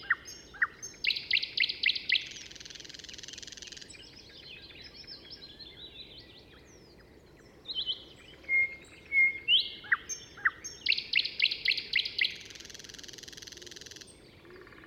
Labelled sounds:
Thrush Nightingale (Luscinia luscinia)
- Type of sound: song